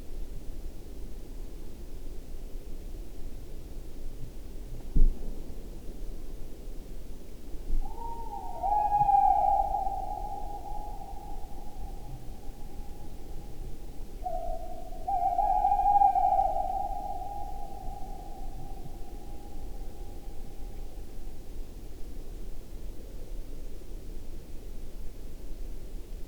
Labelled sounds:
Tawny Owl (Strix aluco)
- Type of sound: song